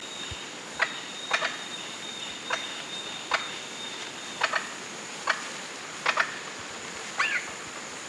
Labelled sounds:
Green Oropendola (Psarocolius viridis)
- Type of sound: call
- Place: Rio Grande area, Bolivar, Venezuela
- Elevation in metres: 100
- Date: 2002-07-23 09:30
- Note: ID certainty 100%. (Archiv. tape 151 side B track 5 seq. B)